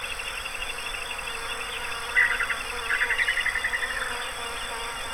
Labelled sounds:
Small-billed Tinamou (Crypturellus parvirostris)
- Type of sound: song
- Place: Carajás, Salobo area, Pará, Brazil
- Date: 2005-01-17 06:00
- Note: ID certainty 100%. (Archiv. tape 355 side A track 12 seq. A)